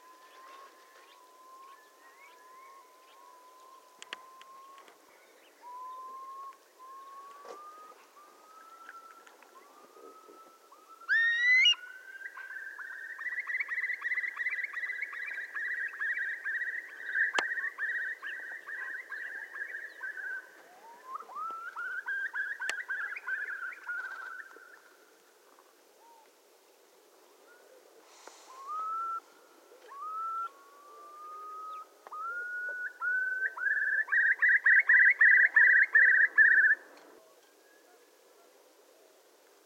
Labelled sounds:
Eurasian Curlew (Numenius arquata)